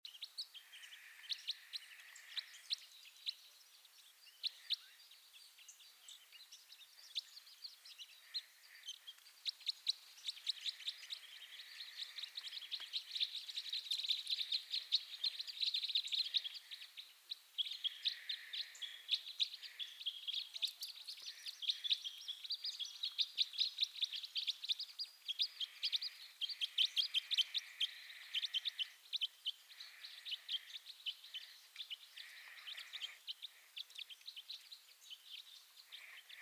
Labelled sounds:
Red Crossbill (Loxia curvirostra)
- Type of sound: flight call
- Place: Rustler Park, Chiricahua Mountains, Cochise County, Arizona, United States
- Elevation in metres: 2400
- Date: 2008-08-23
- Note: started perched, mostly in flight; several birds; looked small in size; from sonagram, most seem like Type 4, but after 0:17, a few notes are more like Type 6, and after 0:18 there are a few different notes (Type 2 or Type 5??); some different tonal qualities as well; 2nd recording on this date